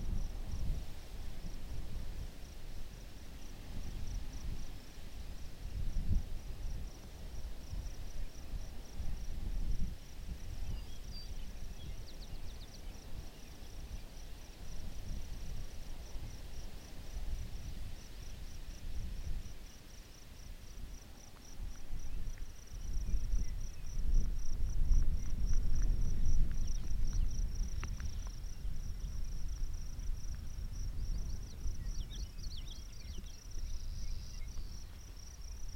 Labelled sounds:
Clay-colored Sparrow (Spizella pallida)
- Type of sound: song